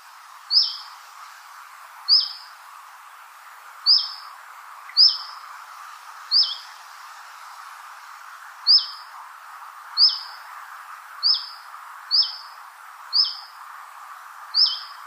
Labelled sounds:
Common Chiffchaff (Phylloscopus collybita)
- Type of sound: call